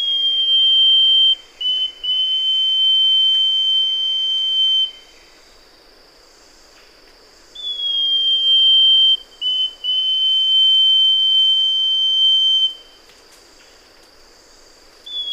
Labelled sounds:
Papuan Scrub Robin (Drymodes beccarii)
- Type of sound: song